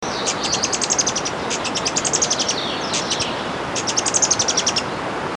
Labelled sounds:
Black-tailed Trainbearer (Lesbia victoriae)
- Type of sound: song, song - loud type
- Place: Cusco surroundings - Tayankani, Peru
- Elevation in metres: 3350
- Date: 2007-07-27 07:30